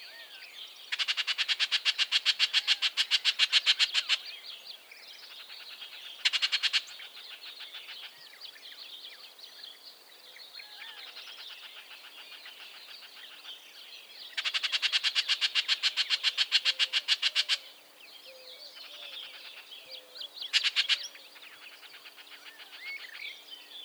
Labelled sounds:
Bullock's Oriole (Icterus bullockii)